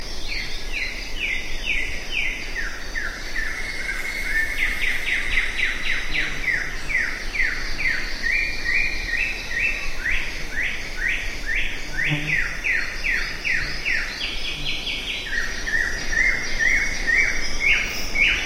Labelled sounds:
Olive Tanager (Chlorothraupis frenata)
- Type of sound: dawn song
- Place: Amazonia Lodge, Alto Madre de Dios, Peru
- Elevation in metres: 650
- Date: 2004-12-04 05:00
- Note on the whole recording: Tape counter: 701